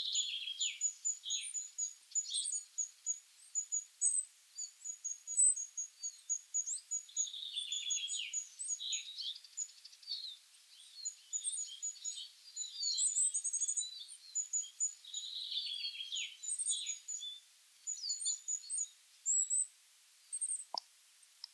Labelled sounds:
Goldcrest (Regulus regulus)
- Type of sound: song